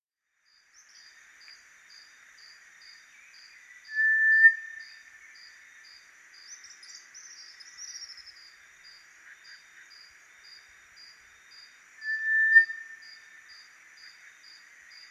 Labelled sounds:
Cinereous Tinamou (Crypturellus cinereus)
- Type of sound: song
- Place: Morro de Calzada, San Martín, Peru
- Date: 2008-01-03 18:45
- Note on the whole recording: ID certainty 100%. (Archiv. tape 525 side A track 166 seq. A)